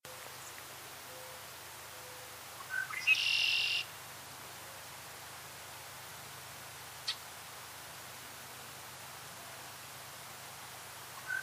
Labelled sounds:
Red-winged Blackbird (Agelaius phoeniceus)
- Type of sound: call, song
- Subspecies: phoeniceus
- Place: Croton Point Park, Croton-on-Hudson, Westchester County, New York, United States
- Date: 2012-03-17 16:00
- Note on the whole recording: A single male, perched on a tree, giving song and "chuck" calls. At the end he switches to long "seeer" calls, which he gives more frequently as he flies off